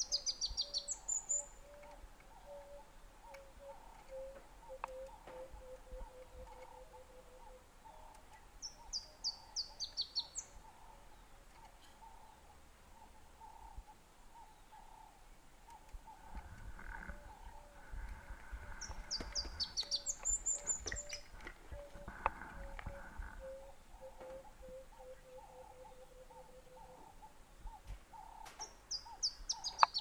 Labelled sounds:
Shelley's Sunbird (Cinnyris shelleyi)
- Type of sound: song